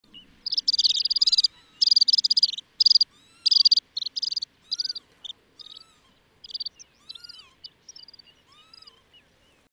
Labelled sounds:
Temminck's Stint (Calidris temminckii)
- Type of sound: call, flight call
- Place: Gmina Leszno (near Wiktorów), warszawski zachodni, mazowieckie, Poland
- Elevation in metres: 90
- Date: 2015-06-01 17:00